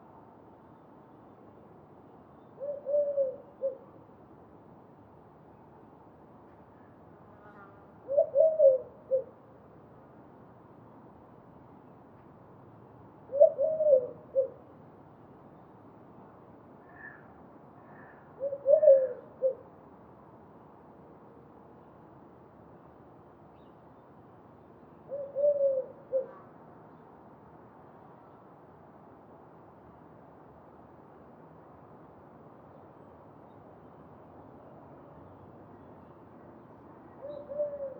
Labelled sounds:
Eurasian Collared Dove (Streptopelia decaocto)
- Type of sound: song